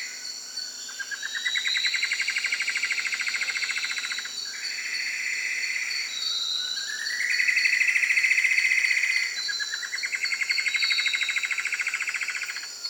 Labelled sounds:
Plumbeous Antbird (Myrmelastes hyperythrus)
- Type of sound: call